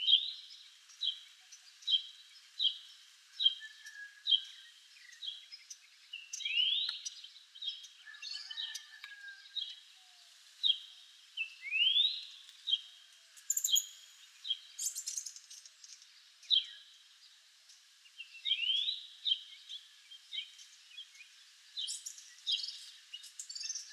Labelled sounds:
Cinnamon-bellied Saltator (Saltator grandis)
- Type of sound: song